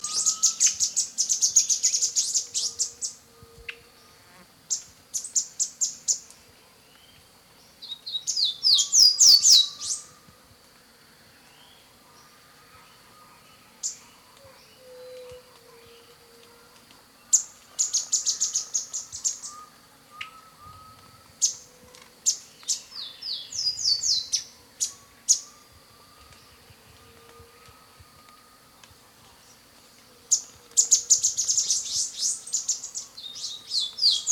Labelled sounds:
Golden-crowned Warbler (Basileuterus culicivorus)
- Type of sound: call, song
- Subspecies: auricapilla
- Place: Pantanal, Porto Jofre area, Mato Grosso, Brazil
- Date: 2005-07-29 08:00